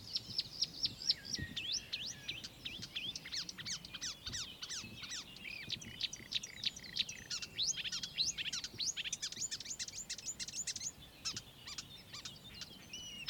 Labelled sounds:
Marsh Warbler (Acrocephalus palustris)
- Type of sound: song